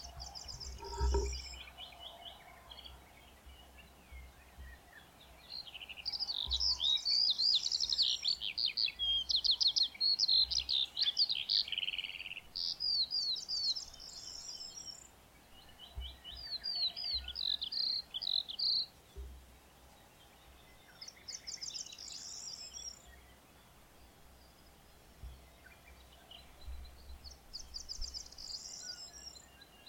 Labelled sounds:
Corn Bunting (Emberiza calandra)
- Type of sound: song
- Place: Novi ligure, Provincia di Alessandria, Piemonte, Italy
- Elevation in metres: 160
- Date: 2020-06-03 05:30